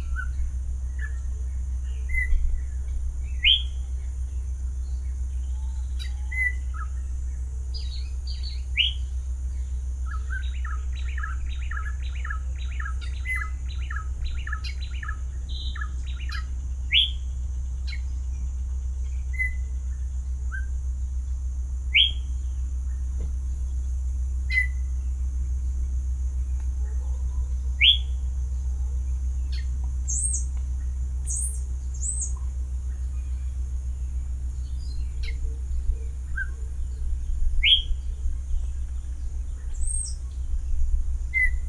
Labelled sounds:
Black-striped Sparrow (Arremonops conirostris)
- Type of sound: song